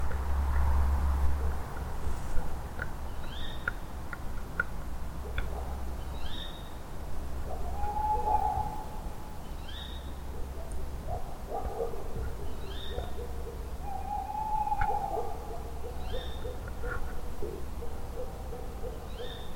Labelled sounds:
Tawny Owl (Strix aluco)
- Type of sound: call, song
- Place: Knyszynska_forest_Gmina Czarna Białostocka (near Czarna Białostocka), Poland
- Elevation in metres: 150
- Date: 2021-04-13 20:00